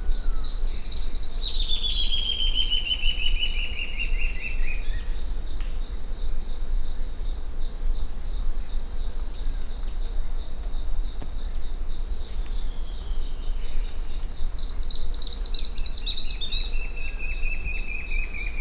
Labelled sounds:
White-bibbed Antbird (Myrmoderus loricatus)
- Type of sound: song